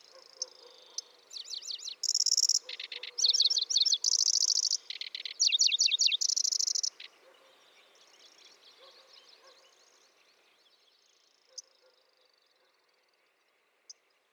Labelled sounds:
Pallas's Grasshopper Warbler (Helopsaltes certhiola)